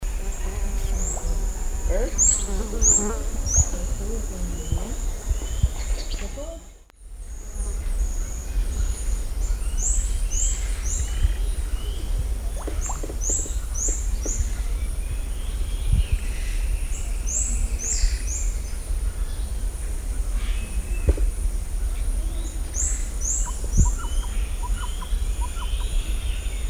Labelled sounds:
Lafresnaye's Piculet (Picumnus lafresnayi)
- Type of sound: call
- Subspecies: lafresnayi
- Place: Sucumbíos: 'La Selva Jungle Lodge', n bank Río Napo, Ecuador
- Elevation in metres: 230
- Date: 2003-11-19 10:20